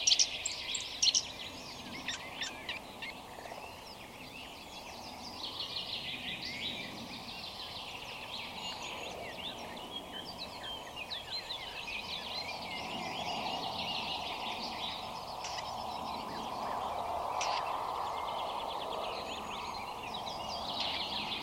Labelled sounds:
Red-backed Shrike (Lanius collurio)